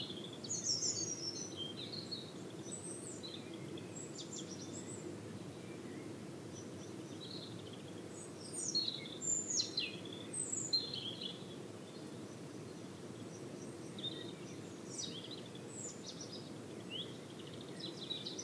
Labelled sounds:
European Robin (Erithacus rubecula)